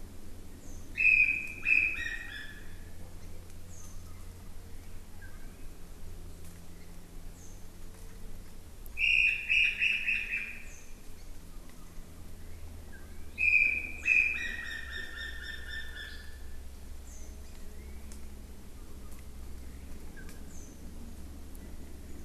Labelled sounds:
Brown Tinamou (Crypturellus obsoletus)
- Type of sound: song